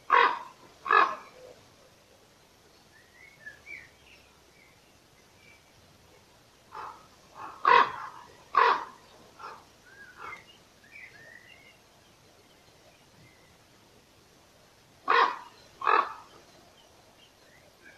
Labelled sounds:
Northern Raven (Corvus corax)
- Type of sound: call